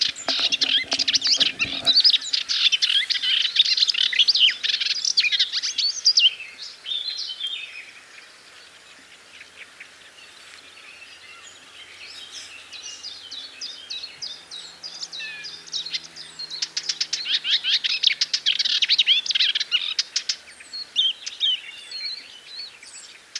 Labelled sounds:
Melodious Warbler (Hippolais polyglotta)
- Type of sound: song